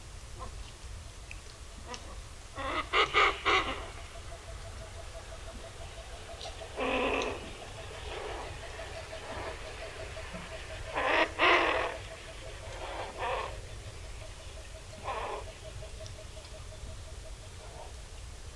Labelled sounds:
Eurasian Wigeon (Mareca penelope)
- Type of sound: flight call, nocturnal flight call
- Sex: female
- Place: Tjele, Viborg Municipality, Central Denmark Region, Denmark
- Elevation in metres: 10
- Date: 2022-09-28 03:00